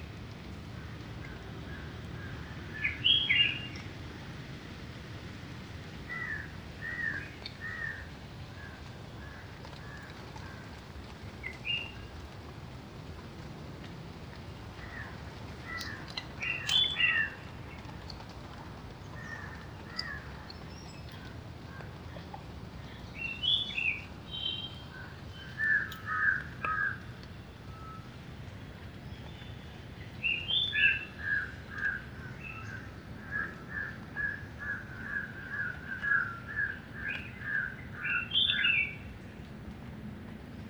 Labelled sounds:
Red-whiskered Bulbul (Pycnonotus jocosus)
- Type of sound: call